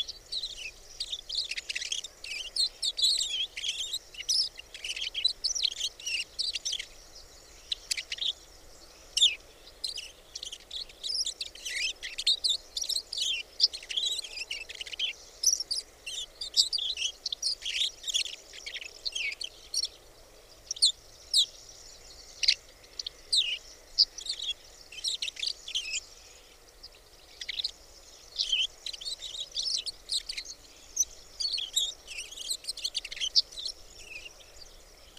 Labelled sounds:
Lapland Longspur (Calcarius lapponicus)
- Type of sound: song